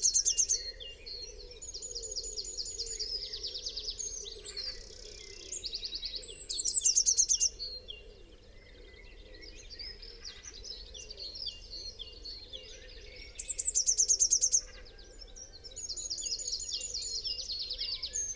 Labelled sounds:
Eurasian Blue Tit (Cyanistes caeruleus)
- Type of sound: call